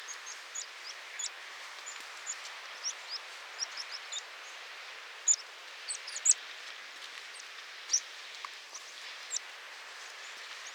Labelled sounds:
Meadow Pipit (Anthus pratensis)
- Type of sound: call, flight call
- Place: Île-de-Sein, Finistère, Bretagne, France
- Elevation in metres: 0
- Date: 2021-09-20 08:00